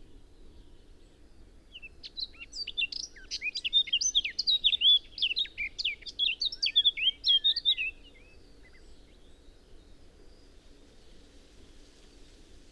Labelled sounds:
Eurasian Blackcap (Sylvia atricapilla)
- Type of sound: song